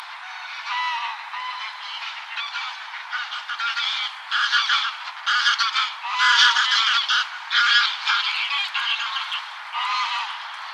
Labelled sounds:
Greylag Goose (Anser anser)
- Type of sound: flight call
- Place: Ost Park (near Frankfurt am Main), Darmstadt, Hessen, Germany
- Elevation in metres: 100
- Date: 2018-11-04 16:00